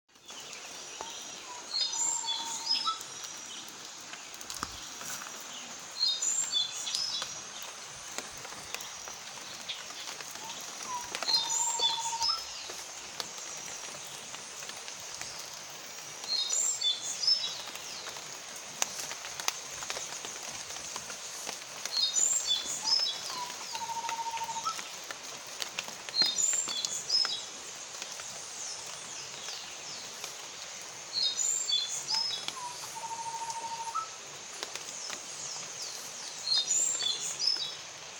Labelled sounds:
Orange-billed Nightingale-Thrush (Catharus aurantiirostris)
- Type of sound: song
- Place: El Valle de Antón, Coclé Province, Panama
- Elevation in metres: 600
- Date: 2021-06-18 06:03
- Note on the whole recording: Singing in the rain